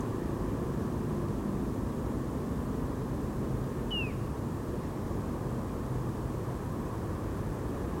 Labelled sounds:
Ruddy Turnstone (Arenaria interpres)
- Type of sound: flight call, nocturnal flight call
- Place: Chesterton, Cambridge, United Kingdom
- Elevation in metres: 10
- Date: 2019-04-30 22:53